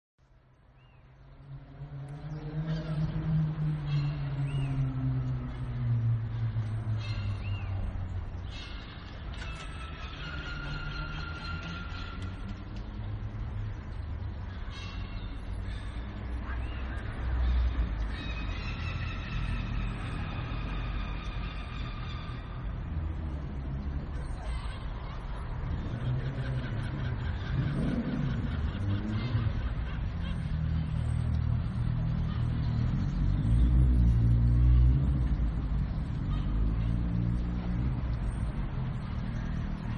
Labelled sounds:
Chilean Elaenia (Elaenia chilensis)
- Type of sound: call
- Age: adult
- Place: Viña del Mar, Valparaiso, Región de Valparaíso, Chile
- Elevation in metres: 30
- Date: 2020-11-09 07:30